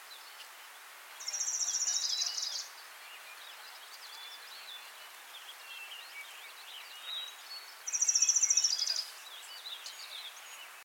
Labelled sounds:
Orange-crowned Warbler (Leiothlypis celata)
- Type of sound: song
- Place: Telluride, San Miguel County, Colorado, United States
- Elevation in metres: 2700
- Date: 2018-06-09 09:28
- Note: An Orange-crowned Warbler singing out Keystone Gorge, just west of the town of Telluride